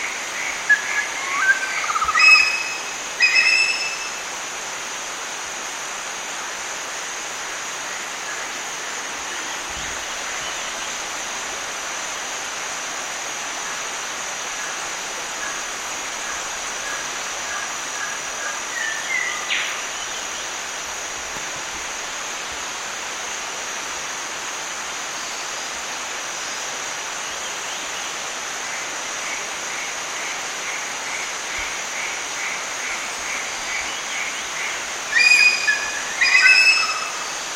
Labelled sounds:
Dusky Megapode (Megapodius freycinet)
- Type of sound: song
- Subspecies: quoyii
- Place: Weda, Central Halmahera, North Maluku, Indonesia
- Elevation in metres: 200
- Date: 2013-09-16 09:00